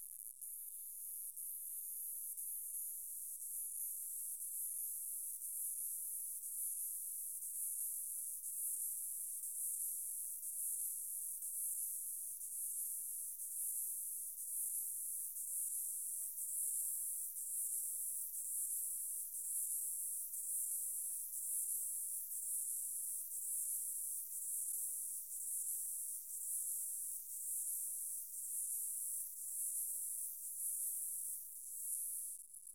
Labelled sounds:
Stripe-winged Grasshopper (Stenobothrus lineatus)